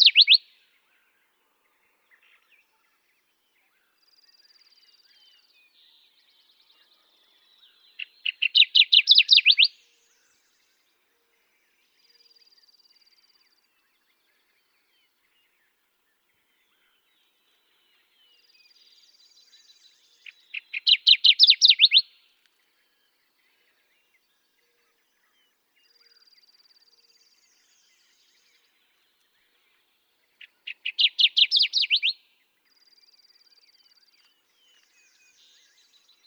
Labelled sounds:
Kirtland's Warbler (Setophaga kirtlandii)
- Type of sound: song